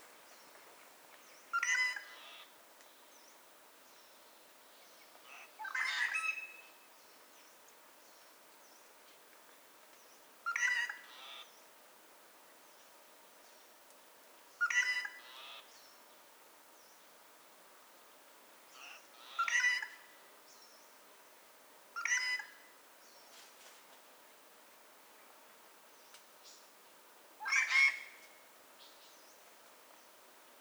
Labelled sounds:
Grey Treepie (Dendrocitta formosae)
- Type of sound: call
- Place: Doi Suthep-Pui NP, Thailand
- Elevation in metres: 1700
- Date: 2018-11-27 12:01